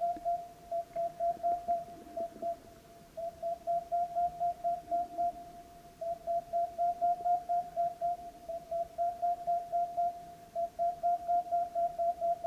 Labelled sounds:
Boreal Owl (Aegolius funereus)